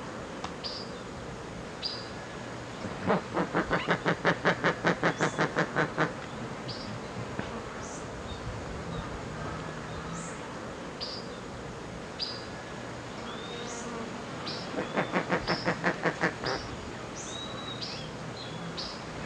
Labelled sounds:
Roseate Spoonbill (Platalea ajaja)
- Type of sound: call